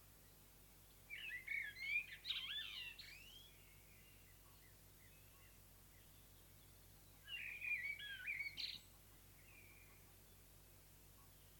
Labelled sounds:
Common Blackbird (Turdus merula)
- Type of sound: dawn song